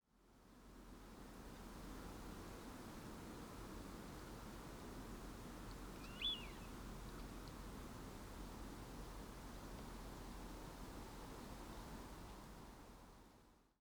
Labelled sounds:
Eurasian Wigeon (Mareca penelope)
- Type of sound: nocturnal flight call
- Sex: male
- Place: Hällögern; Västerbotten, Sweden
- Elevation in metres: 0
- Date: 2022-09-28 20:30